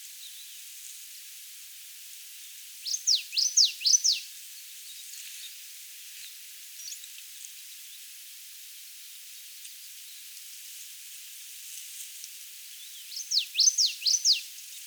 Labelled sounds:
Common Yellowthroat (Geothlypis trichas)
- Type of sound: song